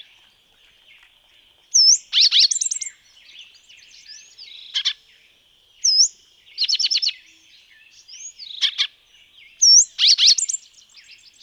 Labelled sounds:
Oaxaca Sparrow (Aimophila notosticta)
- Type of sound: dawn song